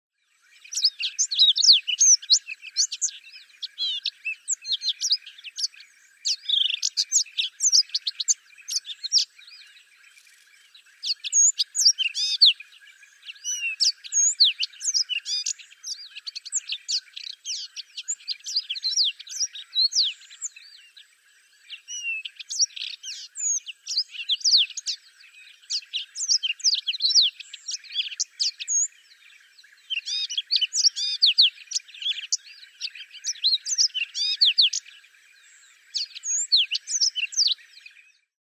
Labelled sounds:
Yellow-fronted Canary (Crithagra mozambica)
- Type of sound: song
- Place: Cheetah Inn area, Hoedspruit, Limpopo, South Africa
- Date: 2013-02-11 08:00